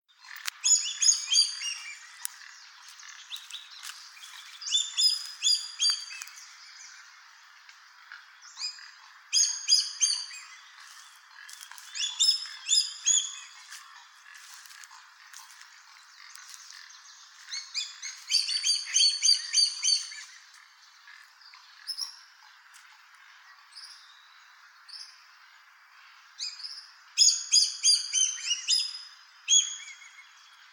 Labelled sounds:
Common Black Hawk (Buteogallus anthracinus)
- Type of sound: song
- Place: Costa del Este, near Panama City, Panama
- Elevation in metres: 0
- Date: 2020-05-14 06:58